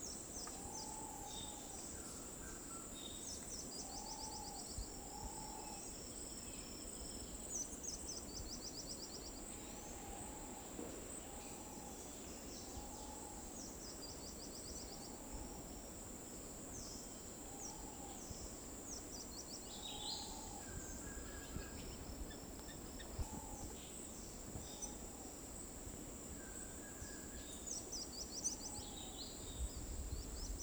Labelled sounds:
Grey Elaenia (Myiopagis caniceps)
- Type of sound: song